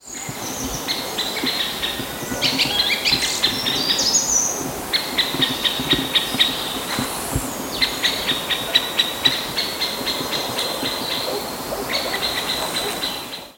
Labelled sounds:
Middle Spotted Woodpecker (Dendrocoptes medius)
- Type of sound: call
- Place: Arrondissement de Saint-Brieuc (near Guerlédan), Côtes-d'Armor, Brittany, France
- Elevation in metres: 150
- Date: 2022-01-30 09:30